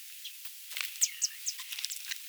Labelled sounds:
American Redstart (Setophaga ruticilla)
- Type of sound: alarm call, call, flight call
- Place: Topolobampo, Ahome, Sinaloa, Mexico
- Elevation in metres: 40
- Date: 2019-09-24 07:00
- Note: Recforge en Moto g5 plus